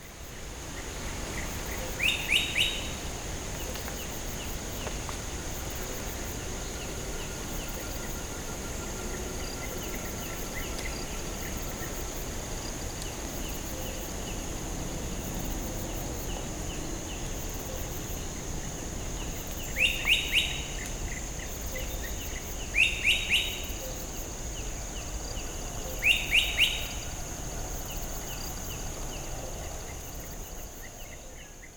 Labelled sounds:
Dusky Long-tailed Cuckoo (Cercococcyx mechowi)
- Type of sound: song
- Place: Mabira Forest Pond, Uganda
- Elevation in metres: 1200
- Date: 2013-12-01 09:00